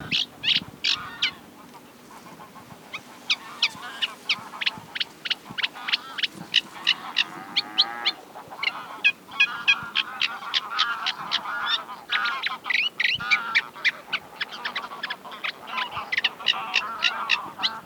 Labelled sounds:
Eurasian Reed Warbler (Acrocephalus scirpaceus)
- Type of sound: song
- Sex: male
- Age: adult
- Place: Nienburg/Weser (near Rehburg-Loccum), Niedersachsen, Germany
- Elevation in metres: 40
- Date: 2019-07-16 20:30